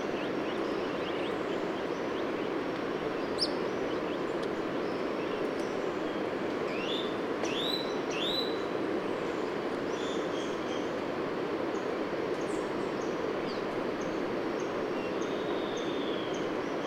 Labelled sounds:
Zimmer's Flatbill (Tolmomyias assimilis)
- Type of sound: song